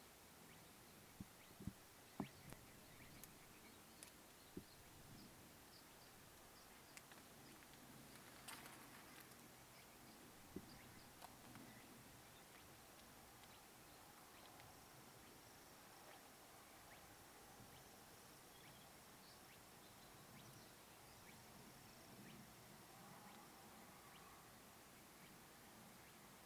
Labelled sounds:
Spotted Crake (Porzana porzana)
- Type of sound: song